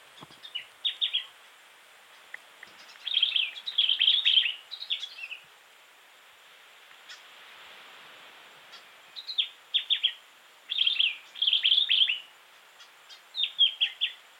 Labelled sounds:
Sombre Greenbul (Andropadus importunus)
- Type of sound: song
- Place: Lazy Lagoon, Ras Kutani, Tanzania
- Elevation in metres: 10
- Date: 2011-12-10 08:00
- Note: Røde VideoMic & Zoom H4n